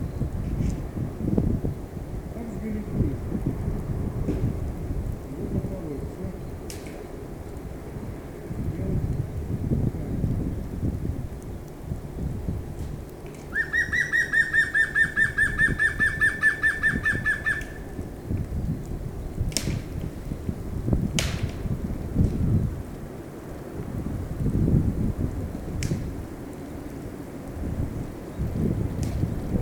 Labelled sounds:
European Green Woodpecker (Picus viridis)
- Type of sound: song